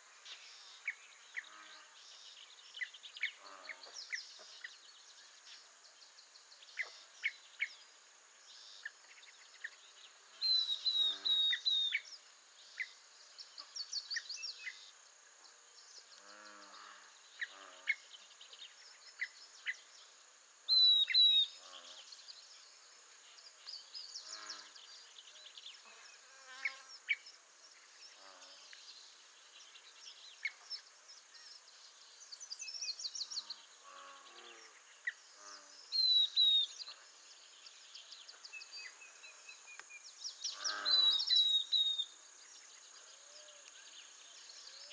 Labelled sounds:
Northern Beardless Tyrannulet (Camptostoma imberbe)